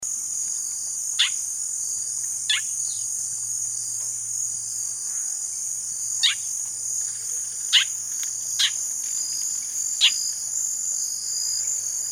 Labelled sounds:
Unicolored Blackbird (Agelasticus cyanopus)
- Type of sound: call, song
- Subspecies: cyanopus
- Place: Aquidauana, MS. Fazenda Aguapé, Brazil
- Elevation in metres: 128
- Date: 2004-07-12 15:25
- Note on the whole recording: Poao. Extensive marshland, with some open water